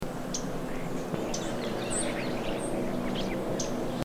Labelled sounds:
Black-throated Grey Warbler (Setophaga nigrescens)
- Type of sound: call
- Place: Pedder Bay, Metchosin, Vancouver Island, BC, Canada
- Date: 2012-09-22 07:32